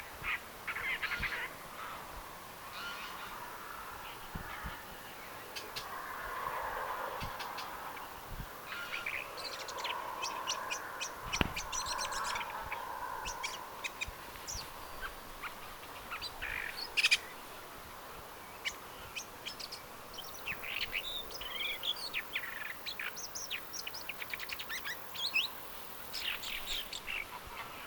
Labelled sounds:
Red-backed Shrike (Lanius collurio)
- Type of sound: song
- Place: Nienburg/Weser (near Rehburg-Loccum), Detmold, Niedersachsen, Germany
- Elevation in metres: 40
- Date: 2017-07-26 19:00